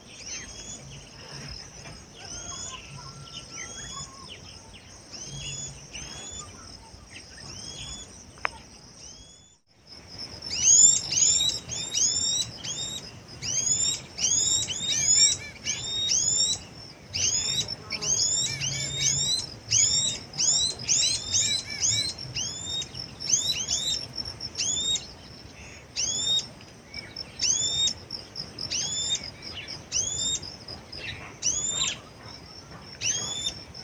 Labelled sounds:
Winding Cisticola (Cisticola marginatus)
- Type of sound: alarm call